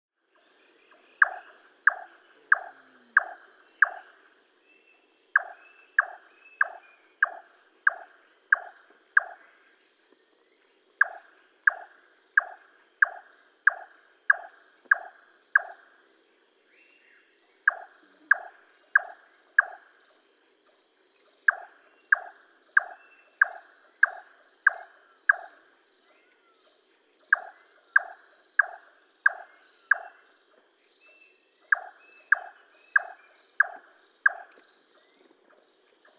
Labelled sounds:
Large-tailed Nightjar (Caprimulgus macrurus)
- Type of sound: song
- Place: Manas National Park, Assam, India
- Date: 2018-04-09 19:00